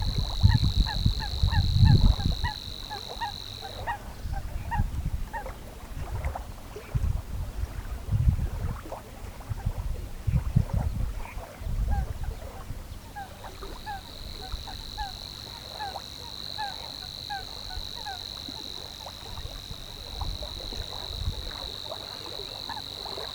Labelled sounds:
Savi's Warbler (Locustella luscinioides)
- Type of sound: song